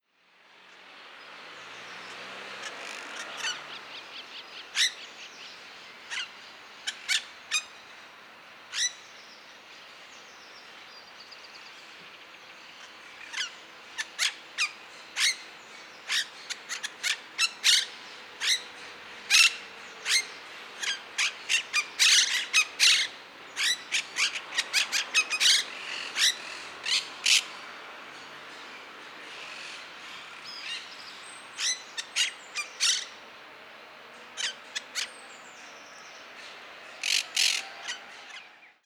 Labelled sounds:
Monk Parakeet (Myiopsitta monachus)
- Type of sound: call
- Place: Área Metropolitalitana y Corredor del Henares (near Madrid), Madrid, Comunidad de Madrid, Spain
- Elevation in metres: 600
- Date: 2015-03-03 13:30
- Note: Sennheiser K6 + ME66 + FEL 3.5 MX + Sony PCM-M10. Low Cut (1000 Hz - 6 db), fade in/out with Audacity